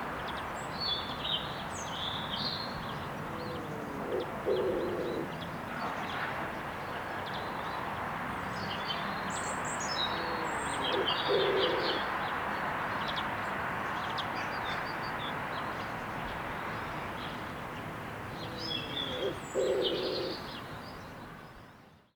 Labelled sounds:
Common Wood Pigeon (Columba palumbus)
- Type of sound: song